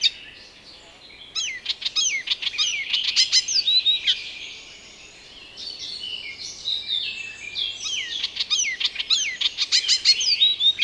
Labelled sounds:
Icterine Warbler (Hippolais icterina)